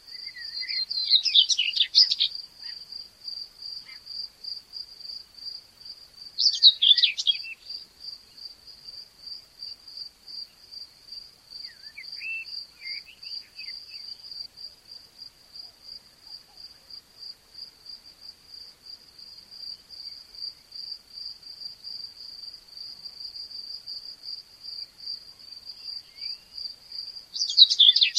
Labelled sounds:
Common Whitethroat (Curruca communis)
- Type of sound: song